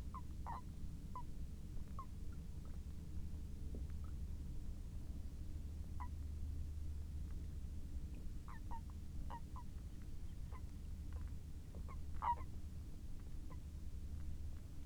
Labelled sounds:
Common Toad (Bufo bufo)
- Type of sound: advertisement call